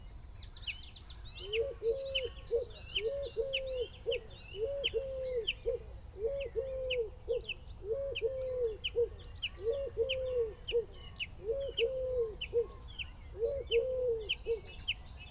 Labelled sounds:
Common Chaffinch (Fringilla coelebs)
- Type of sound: call
- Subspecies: coelebs
- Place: Ryedale District (near Helperthorpe), North Yorkshire, England, United Kingdom
- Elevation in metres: 80
- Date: 2019-03-26 05:12